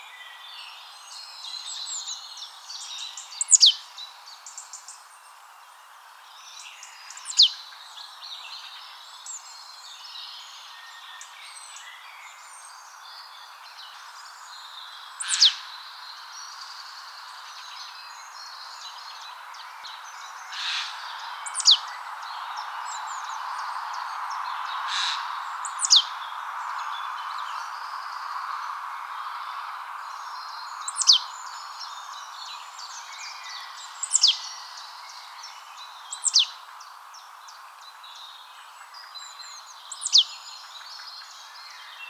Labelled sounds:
Marsh Tit (Poecile palustris)
- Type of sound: call
- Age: adult
- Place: Guillac, Morbihan, Bretagne, France
- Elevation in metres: 30
- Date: 2020-03-16 15:00
- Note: Recording with Wildtronics parabol + tascam dr 05 High pass 300 Hz + nomalized 1db